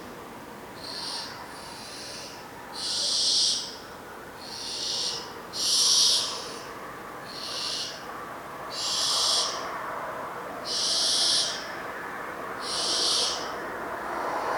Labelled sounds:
Western Barn Owl (Tyto alba)